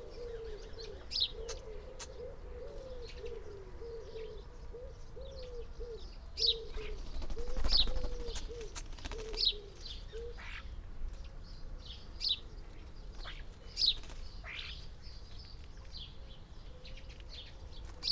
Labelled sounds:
Common Starling (Sturnus vulgaris)